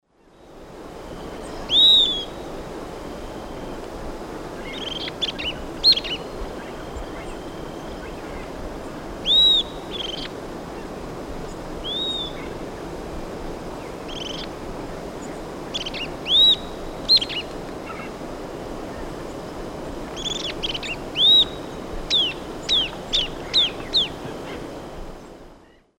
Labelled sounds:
Southern Beardless Tyrannulet (Camptostoma obsoletum)
- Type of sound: call, song
- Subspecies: maranonicum
- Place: Amazonas: near Balsas, Peru
- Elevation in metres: 1040